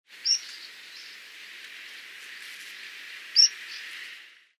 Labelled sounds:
Water Pipit (Anthus spinoletta)
- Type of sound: call, flight call
- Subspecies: spinoletta
- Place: Vysoké Tatry, Poprad, Prešovský kraj, Slovakia
- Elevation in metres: 1800
- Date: 2020-08-08 15:00